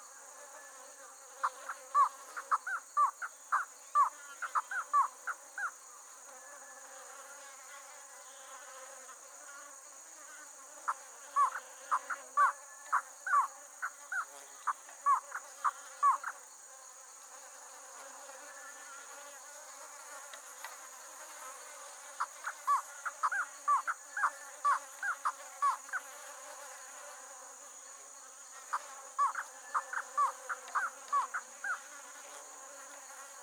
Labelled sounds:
Manu Antbird (Cercomacra manu)
- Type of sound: call, song
- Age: adult
- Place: Santos Mercado (near Mil Kilos), Federico Roman, Departamento de Pando, Bolivia
- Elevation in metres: 150
- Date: 2023-09-11 17:35